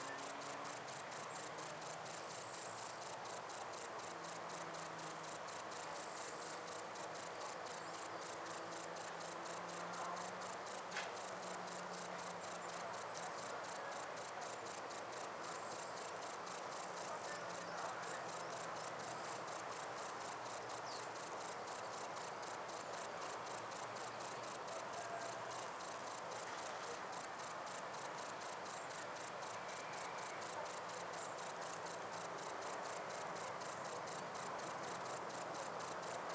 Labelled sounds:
Grey Bush-Cricket (Platycleis albopunctata)
- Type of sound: calling song